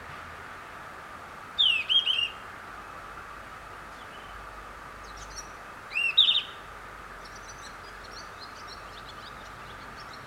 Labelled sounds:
Yellow-rumped Flycatcher (Ficedula zanthopygia)
- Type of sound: song